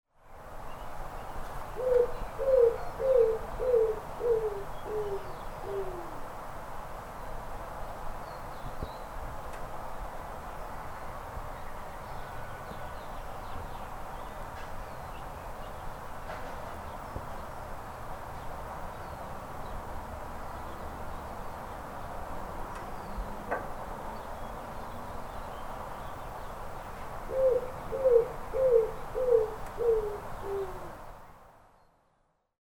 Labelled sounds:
Greater Roadrunner (Geococcyx californianus)
- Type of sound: song
- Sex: male
- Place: Seneca St, Tucson, Pima County, Arizona, United States
- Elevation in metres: 750
- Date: 2019-03-17 09:15
- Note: Singing from on top of a house in urban environment. Recorded with the Zoom XY stereo microphone capsule